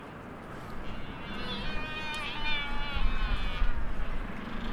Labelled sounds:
Black-browed Albatross (Thalassarche melanophris)
- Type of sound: alarm call, call, song
- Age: adult
- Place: Sourcil Noir, France
- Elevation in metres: 60
- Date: 2022-12-12 10:00